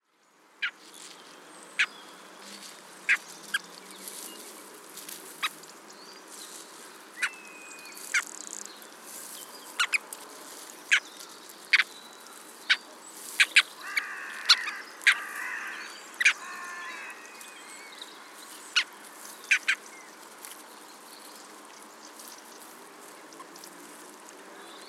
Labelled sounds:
Ruddy Turnstone (Arenaria interpres)
- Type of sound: call
- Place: Touza das Aceñas, O Carreirón, Arousa, Pontevedra, Galicia, Spain
- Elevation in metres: 0
- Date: 2023-10-06 18:30